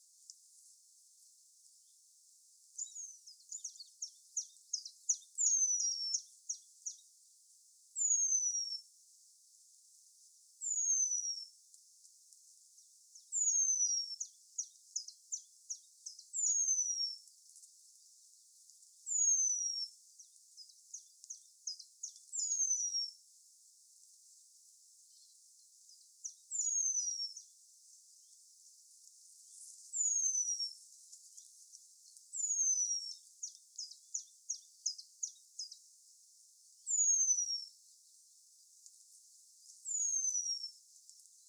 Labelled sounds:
Eurasian Penduline Tit (Remiz pendulinus)